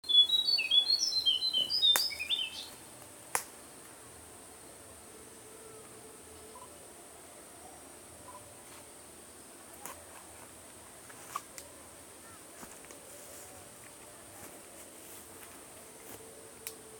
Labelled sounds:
Lesser Shortwing (Brachypteryx leucophris)
- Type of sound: song
- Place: Sumowono, Semarang, Jawa Tengah, Indonesia
- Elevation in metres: 1400
- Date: 2016-10-02 10:11